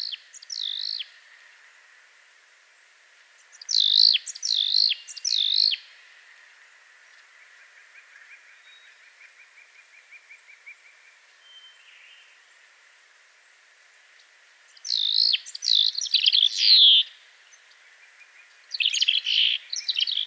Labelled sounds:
Mexican Chickadee (Poecile sclateri)